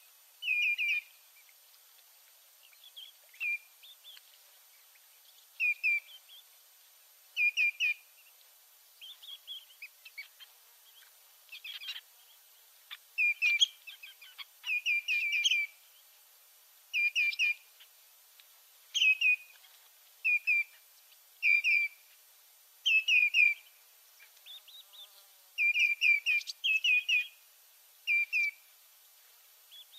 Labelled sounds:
Common Greenshank (Tringa nebularia)
- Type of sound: call